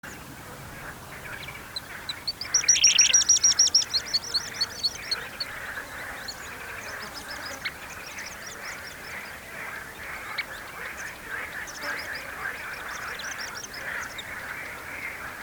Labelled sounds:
Little Stint (Calidris minuta)
- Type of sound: call
- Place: Karaulbazar District, Bukhara Province, Uzbekistan
- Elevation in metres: 220
- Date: 2014-05-08 07:00